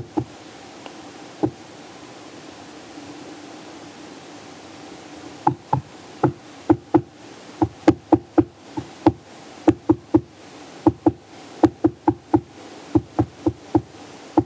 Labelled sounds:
Black Woodpecker (Dryocopus martius)
- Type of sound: drumming